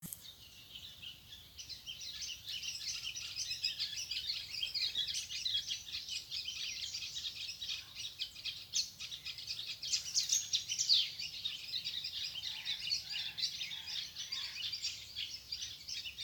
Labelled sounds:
Bar-breasted Honeyeater (Ramsayornis fasciatus)
- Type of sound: song
- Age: adult
- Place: Muirhead, City of Darwin, Northern Territory, Australia
- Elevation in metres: 20
- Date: 2022-09-24 08:16
- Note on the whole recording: birds singing at about 30m distance; recording XC750357 is the same song from the same birds but much closer; [Lemon-bellied Flycatcher at 0:10, 0:28, and elsewhere]